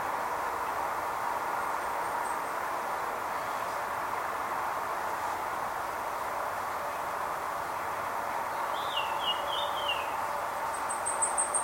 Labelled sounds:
Blackpoll Warbler (Setophaga striata)
- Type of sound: song
- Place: Yard, Croton, New York, United States
- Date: 2014-05-20 06:15